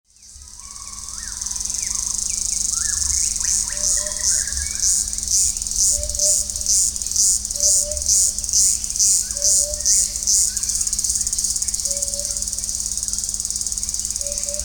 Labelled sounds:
Eurasian Hoopoe (Upupa epops)
- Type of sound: song
- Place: Upper Tendu Forest M, Jalpaiguri, West Bengal, India
- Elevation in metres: 180
- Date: 2018-05-05 13:00